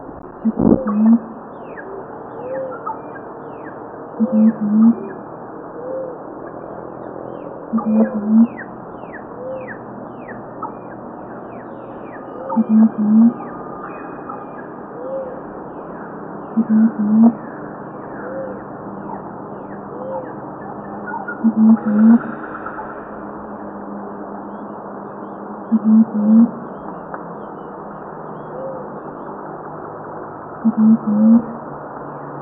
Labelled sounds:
Dark-backed Imperial Pigeon (Ducula lacernulata)
- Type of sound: song
- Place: Danau Rana Mese, Flores, Indonesia
- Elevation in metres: 1200
- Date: 2015-07-18 09:30